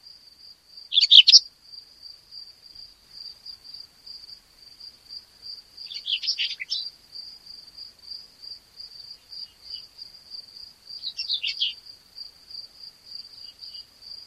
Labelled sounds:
Common Whitethroat (Curruca communis)
- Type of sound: song